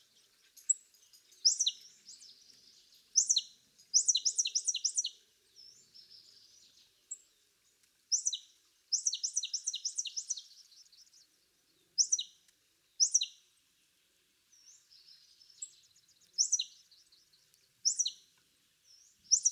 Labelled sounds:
Bridled Sparrow (Peucaea mystacalis)
- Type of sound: call